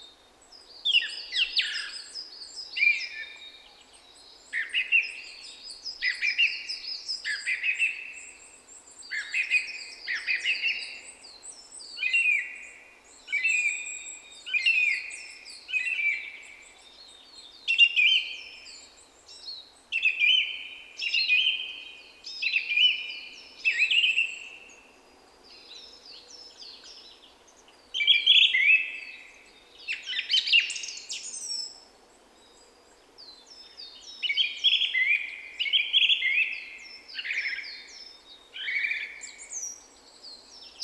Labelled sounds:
Song Thrush (Turdus philomelos)
- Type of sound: song